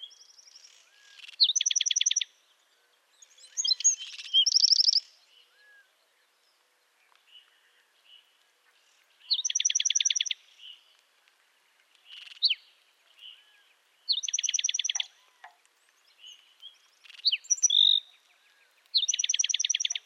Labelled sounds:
Black-throated Sparrow (Amphispiza bilineata)
- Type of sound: song